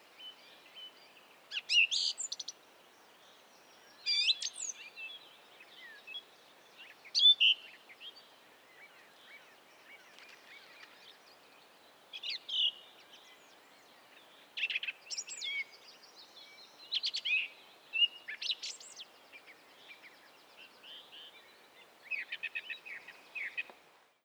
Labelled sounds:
Song Thrush (Turdus philomelos)
- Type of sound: song